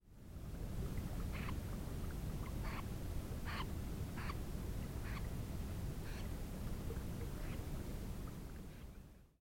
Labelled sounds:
Common Snipe (Gallinago gallinago)
- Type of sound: call
- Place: Inisbofin, County Galway, Republic of Ireland, Ireland
- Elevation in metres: 30
- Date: 2021-08-26 06:00
- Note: Calls from a Snipe (possibly more than one) passing overhead at night